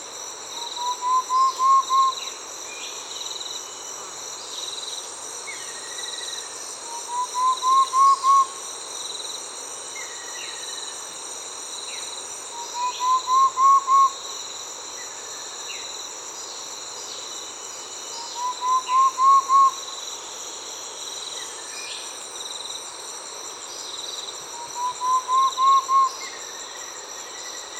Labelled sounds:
Tapajos Antpitta (Myrmothera subcanescens)
- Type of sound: song